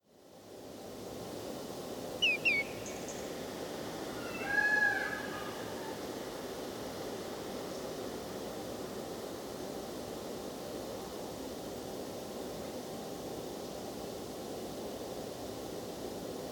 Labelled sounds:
Common Greenshank (Tringa nebularia)
- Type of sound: nocturnal flight call
- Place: Tarnos, Landes, Nouvelle-Aquitaine, France
- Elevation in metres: 40
- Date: 2020-08-02 06:07
- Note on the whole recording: Calls at : 0:02, 0:26 and 0:46 Filters used : high pass filter : 1000 kHz - 12 dB, amplify : 15dB, fade in, fade out